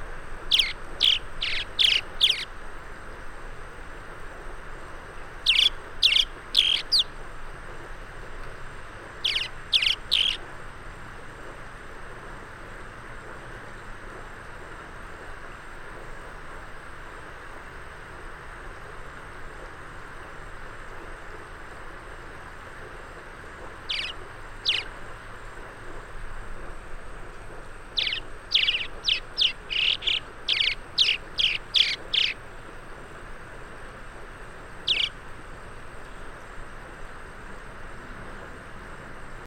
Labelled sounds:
Grey-breasted Martin (Progne chalybea)